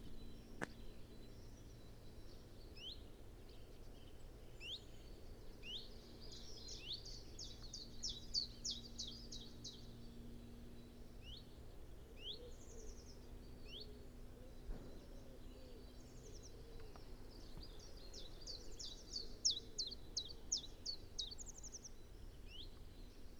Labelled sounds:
Common Chiffchaff (Phylloscopus collybita)
- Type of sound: call, song
- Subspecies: collybita
- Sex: male
- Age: adult
- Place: Ryedale District (near East Lutton), North Yorkshire, England, United Kingdom
- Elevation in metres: 90
- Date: 2022-04-20 07:35
- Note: Chiffcaff call ... song ... not edited ... background noise